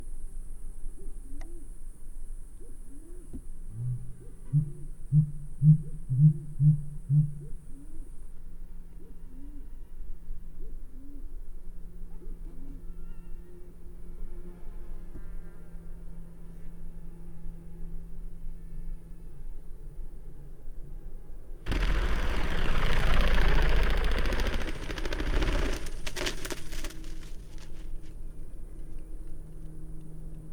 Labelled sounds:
Sooty Grouse (Dendragapus fuliginosus)
- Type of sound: booming hoots
- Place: May Lake, Yosemite NP, California, United States
- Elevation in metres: 2700
- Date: 2008-07-01 08:11
- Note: Displaying male gives one last series of hoots from the top of a large boulder, then flies up into a nearby conifer to continue his displays